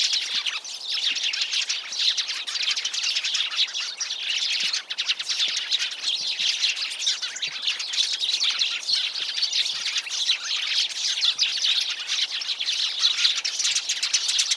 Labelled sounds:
Eurasian Tree Sparrow (Passer montanus)
- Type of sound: call